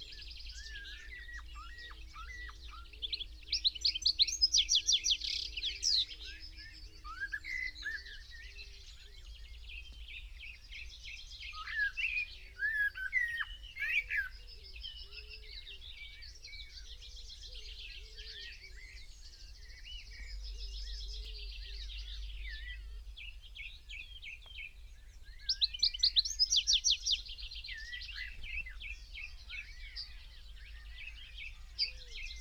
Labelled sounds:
European Goldfinch (Carduelis carduelis)
- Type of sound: song